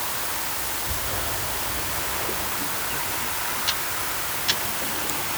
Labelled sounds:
Booted Warbler (Iduna caligata)
- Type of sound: call
- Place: Kandiküla, Tartu City, Tartu maakond, Estonia
- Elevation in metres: 60
- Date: 2020-07-05 05:00